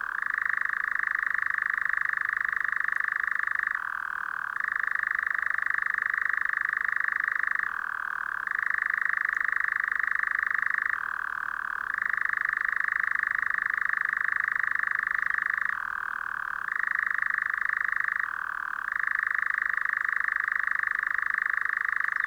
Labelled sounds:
European Nightjar (Caprimulgus europaeus)